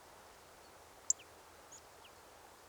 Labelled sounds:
European Robin (Erithacus rubecula)
- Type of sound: call
- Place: Armorique Natural Regional Park (near Ouessant), Finistère, Bretagne, France
- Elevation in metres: 30
- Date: 2018-10-30 09:00